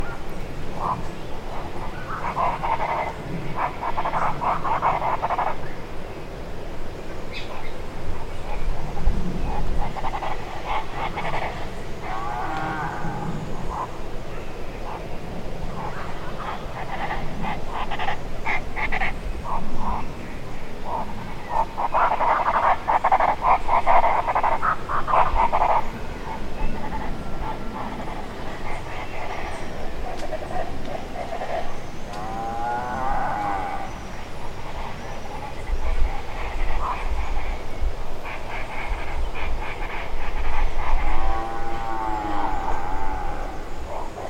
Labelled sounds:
Colombian Chachalaca (Ortalis columbiana)
- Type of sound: song
- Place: Vereda Vella Vista Alto, Barbosa, Colombia
- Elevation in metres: 1800
- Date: 2018-12-31 06:49